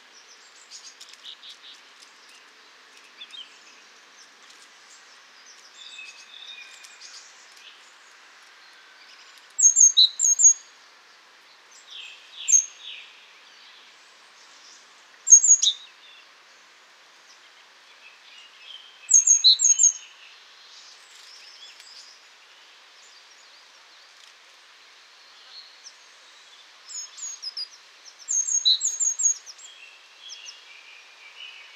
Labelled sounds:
Great Tit (Parus major)